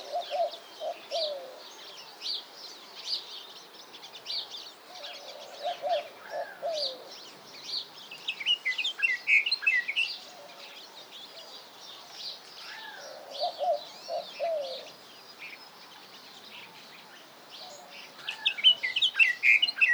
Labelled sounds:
Scott's Oriole (Icterus parisorum)
- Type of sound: song